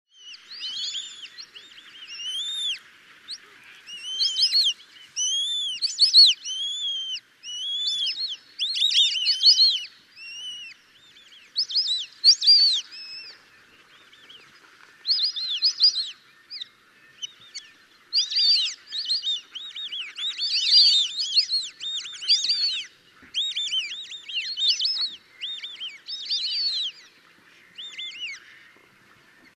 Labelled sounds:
White-faced Whistling Duck (Dendrocygna viduata)
- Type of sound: call
- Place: Ladysmith area, Kwazulu-Natal, South Africa
- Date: 2014-10-26 17:00